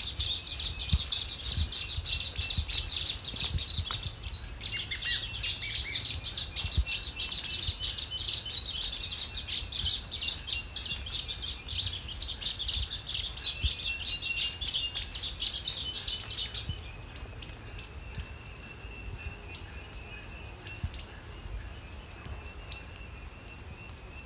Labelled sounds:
Santa Marta Warbler (Myiothlypis basilica)